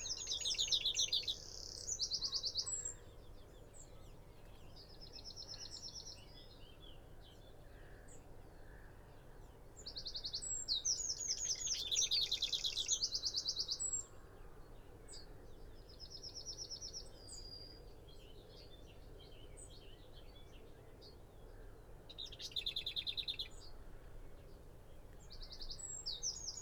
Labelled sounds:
Lesser Whitethroat (Curruca curruca)
- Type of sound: song